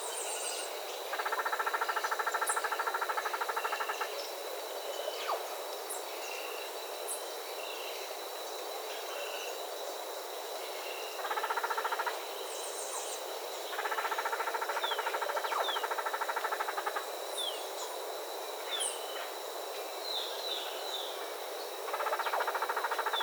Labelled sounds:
Dusky Spinetail (Synallaxis moesta)
- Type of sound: song
- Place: Wild Sumaco, Napo, Ecuador
- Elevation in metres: 1500
- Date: 2017-10-19 06:45